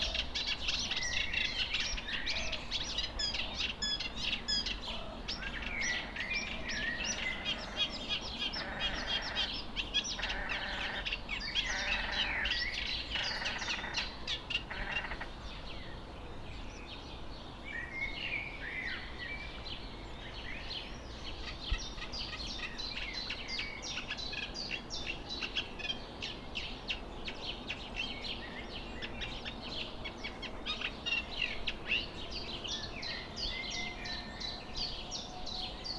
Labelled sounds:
Eurasian Reed Warbler (Acrocephalus scirpaceus)
- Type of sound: song